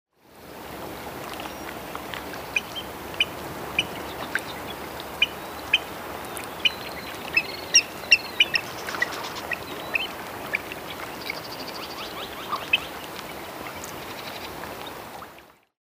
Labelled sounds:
American Avocet (Recurvirostra americana)
- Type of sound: call, flight call
- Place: north end of Garst Rd, Calipatria, Imperial County, California, United States
- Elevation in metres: -70
- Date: 2015-04-27 15:26
- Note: pair, part in flight